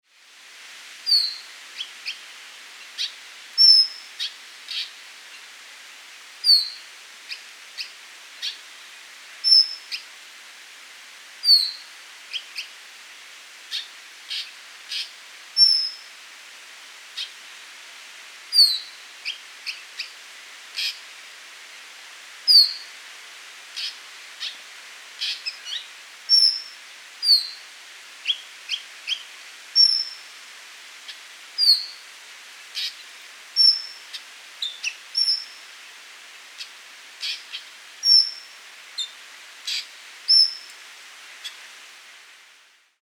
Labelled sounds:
Arnot's Chat (Myrmecocichla arnotti)
- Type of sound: call
- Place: Mkushi, Central Province, Zambia
- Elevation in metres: 1200
- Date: 2020-05-07